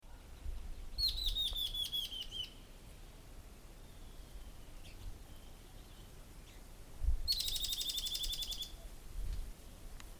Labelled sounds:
Spectacled Weaver (Ploceus ocularis)
- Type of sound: song
- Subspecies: suahelicus
- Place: Zomba plateau, Malawi
- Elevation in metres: 1600
- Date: 2009-04-26 06:20